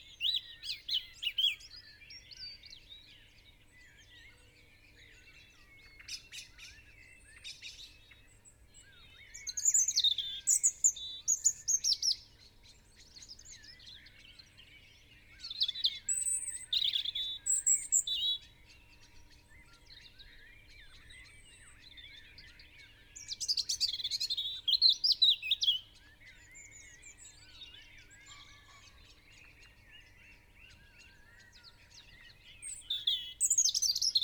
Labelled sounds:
European Robin (Erithacus rubecula)
- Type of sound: song